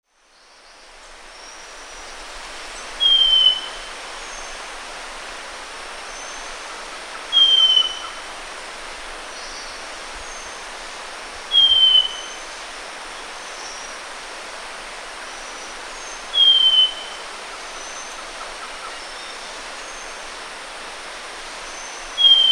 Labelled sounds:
Eyebrowed Wren-Babbler (Napothera epilepidota)
- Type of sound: song
- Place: Gunung Halimun National Park, Java, Indonesia
- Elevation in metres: 850